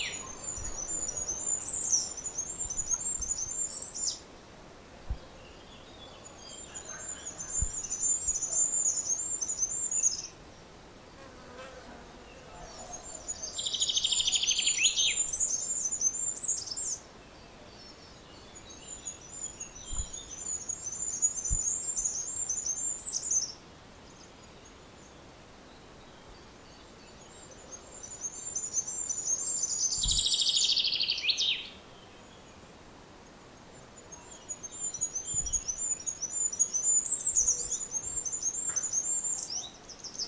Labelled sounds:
Goldcrest (Regulus regulus)
- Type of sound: song
- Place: Sjenica (near Gornje Lopiže), Zlatiborski okrug, Serbia
- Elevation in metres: 1100
- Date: 2019-07-03 10:30